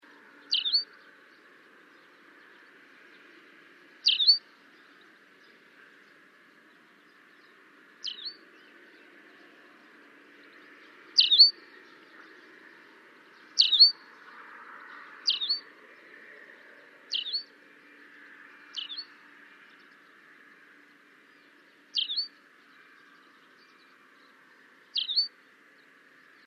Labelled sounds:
Tawny Pipit (Anthus campestris)
- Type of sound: song
- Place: Timoneda d'Alfés, Lleida, Catalonia, Spain
- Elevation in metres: 200
- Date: 2012-06-30 7:27